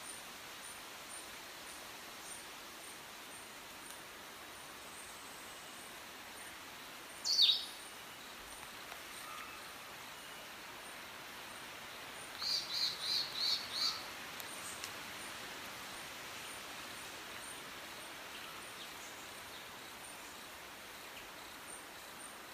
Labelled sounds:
Lesser Greenlet (Pachysylvia decurtata)